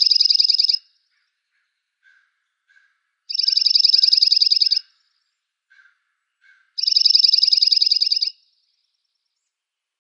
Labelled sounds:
Dark-eyed Junco (Junco hyemalis)
- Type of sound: song